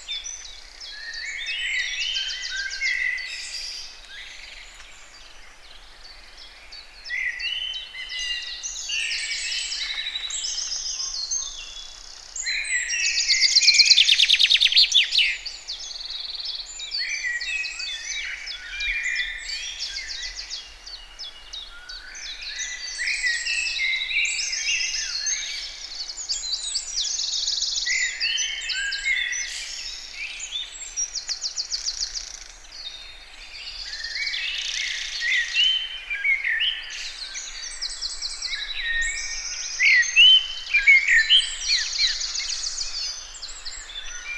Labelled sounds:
Mistle Thrush (Turdus viscivorus)
- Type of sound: call